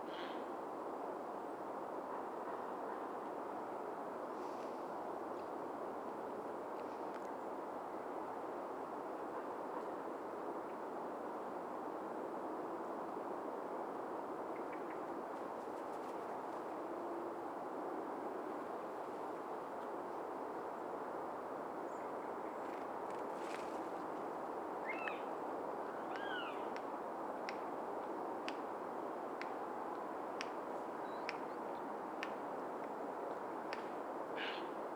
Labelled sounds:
Northern Raven (Corvus corax)
- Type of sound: call